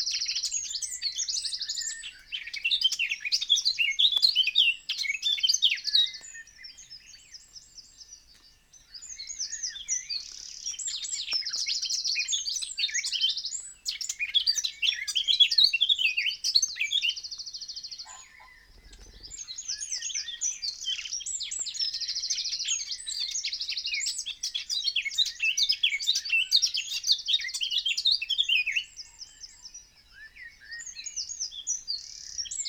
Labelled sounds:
Eurasian Blackcap (Sylvia atricapilla)
- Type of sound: song